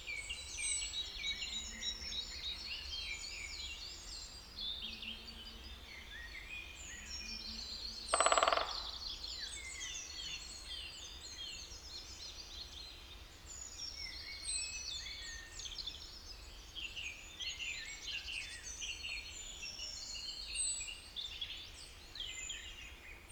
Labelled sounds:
Great Spotted Woodpecker (Dendrocopos major)
- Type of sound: song